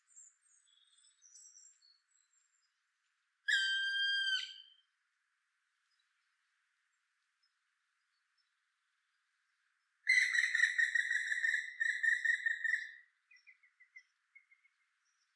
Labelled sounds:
Black Woodpecker (Dryocopus martius)
- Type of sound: call, flight call
- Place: Landkreis Dahme-Spreewald (near Heidesee), Brandenburg, Germany
- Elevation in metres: 40
- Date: 2023-07-21 05:54